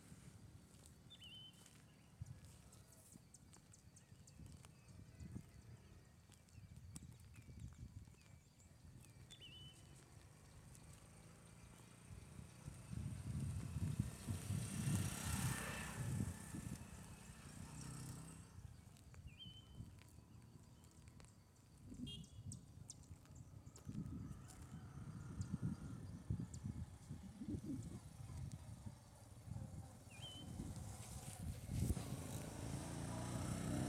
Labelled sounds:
Yellow-throated Longclaw (Macronyx croceus)
- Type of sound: song